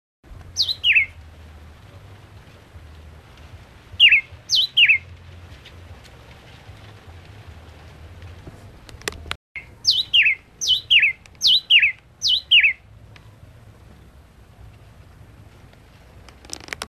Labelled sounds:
Long-billed Wren (Cantorchilus longirostris)
- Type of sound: song
- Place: riacho do olho dágua mago-Pão de Açúcar-Alagoas-Brasil, Brazil
- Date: 2012-03-10
- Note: Gravado no riacho do olho dágua mago(terreno do finado Dr. Átila .Pão de Açúcar-Alagoas-Brasil